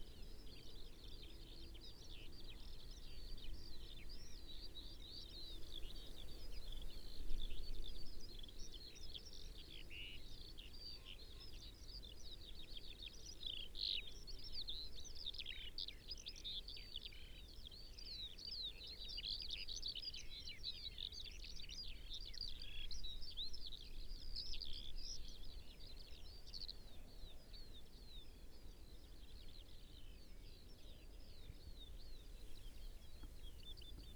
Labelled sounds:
Eurasian Skylark (Alauda arvensis)